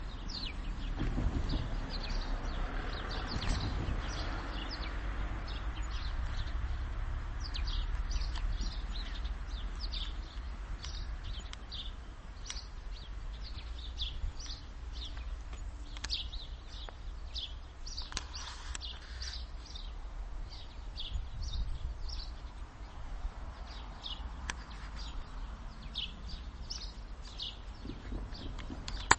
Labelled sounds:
House Sparrow (Passer domesticus)
- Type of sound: call, song
- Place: Gmina Kęty (near Kęty), Powiat oświęcimski, Małopolskie, Poland
- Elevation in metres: 280
- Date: 2021-03-03 13:14